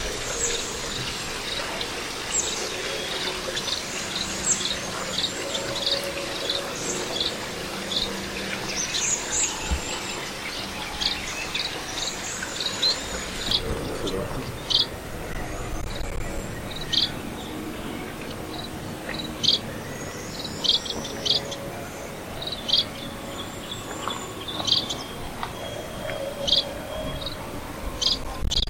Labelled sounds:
Javan Munia (Lonchura leucogastroides)
- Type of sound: call
- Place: Cibodas Botanical Gardens, Java, Indonesia
- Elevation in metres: 1100
- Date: 2014-10-02 08:30